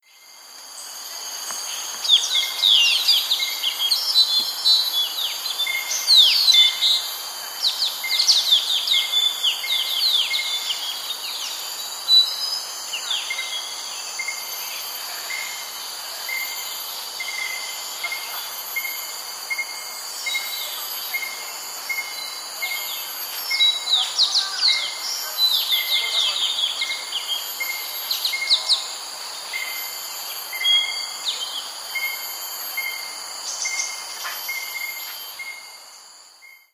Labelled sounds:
Blue-rumped Parrot (Psittinus cyanurus)
- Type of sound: flight call
- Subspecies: cyanurus
- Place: Bukit Timah Nature Reserve, Singapore
- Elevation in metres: 70
- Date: 2018-05-08 08:00